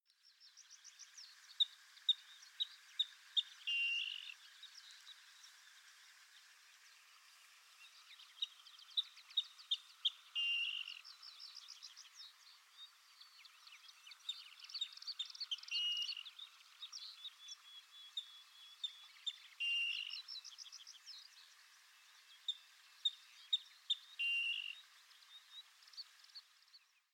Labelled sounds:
Water Rail (Rallus aquaticus)
- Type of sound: song
- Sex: female
- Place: Heemskerk, Noord-Holland, Netherlands
- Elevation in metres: 2
- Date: 2019-04-29 07:00
- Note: Singing for at least 10 min without pause. High pass filter used to remove noise from a nearby water inlet (below 2000 Hz)